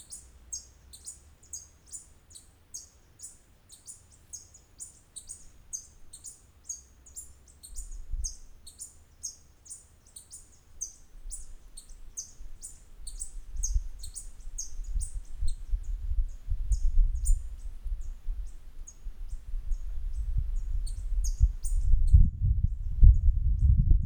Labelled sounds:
Lesser Violetear (Colibri cyanotus)
- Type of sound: song